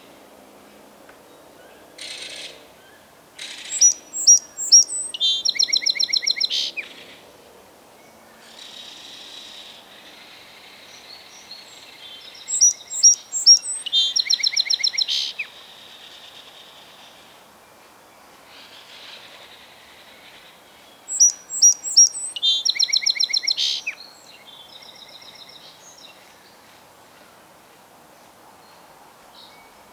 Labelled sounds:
Song Sparrow (Melospiza melodia)
- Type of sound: song